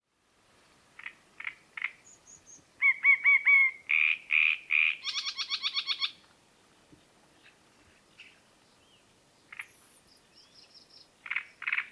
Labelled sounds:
Great Reed Warbler (Acrocephalus arundinaceus)
- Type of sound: song
- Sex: male
- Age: adult
- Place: Vigdarvatnet, Sveio, Vestland, Norway
- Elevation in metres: 10
- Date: 2023-06-05 00:15